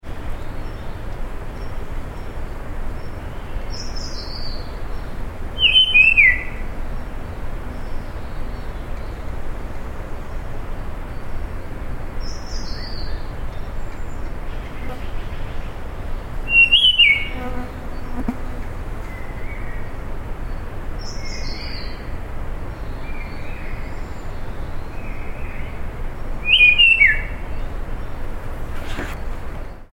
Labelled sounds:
Blue-fronted Robin (Cinclidium frontale)
- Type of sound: song
- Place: Hailuogou, Minya Konka, Sichuan, China
- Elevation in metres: 2050
- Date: 2015-06-28 15:33